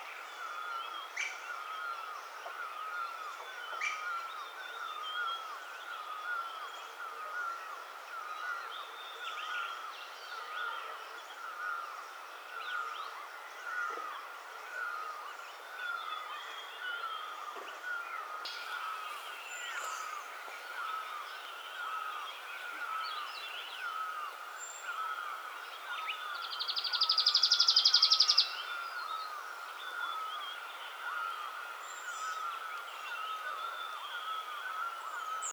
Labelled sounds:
Sikkim Treecreeper (Certhia discolor)
- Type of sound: song